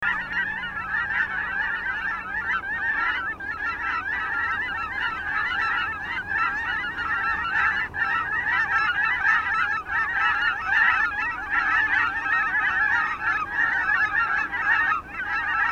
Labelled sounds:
Cackling Goose (Branta hutchinsii)
- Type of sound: call
- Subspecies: leucopareia
- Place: Humboldt Bay National Wildlife Refuge, Humboldt Co., California, United States
- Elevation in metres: 0
- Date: 2009-01-15 09:30
- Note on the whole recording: natural vocalization; calls from a flock of several hundred birds flying over mixed fields and wetlands